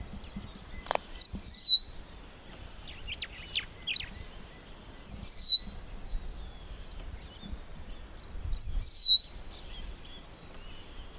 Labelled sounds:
Rufous-naped Lark (Mirafra africana)
- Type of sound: call
- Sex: male
- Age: adult
- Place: Grassland near Schoongezicht, Jagersfontein rd, Bloemfontein, Free State, South Africa
- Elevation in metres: 1300
- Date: 2021-01-01 08:00